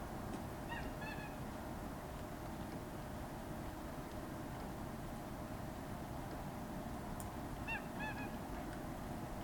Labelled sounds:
Eurasian Coot (Fulica atra)
- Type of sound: Nocturnal flight call, flight call
- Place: Châlons-en-Champagne, Marne, Grand Est, France
- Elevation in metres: 90
- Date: 2019-04-02 23:30